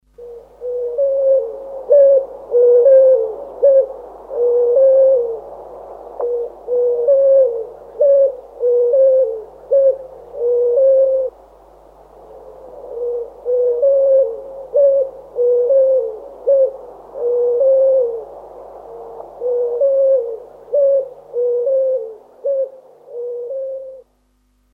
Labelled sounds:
West Peruvian Dove (Zenaida meloda)
- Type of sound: song
- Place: Arica, I Region, Chile